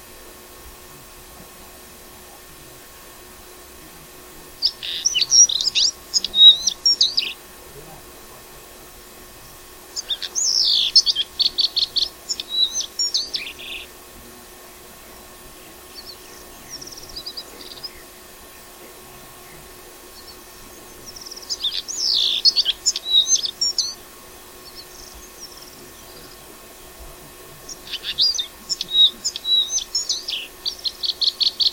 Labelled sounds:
Przevalski's Redstart (Phoenicurus alaschanicus)
- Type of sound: song